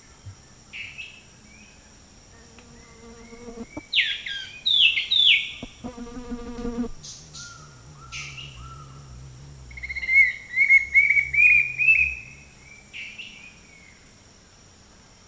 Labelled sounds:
Lawrence's Thrush (Turdus lawrencii)